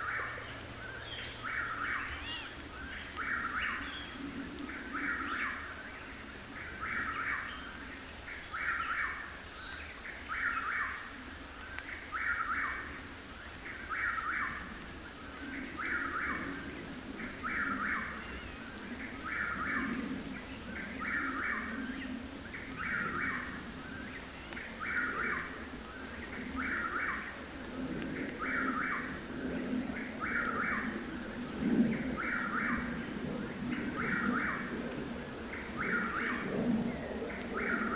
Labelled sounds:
Chuck-will's-widow (Antrostomus carolinensis)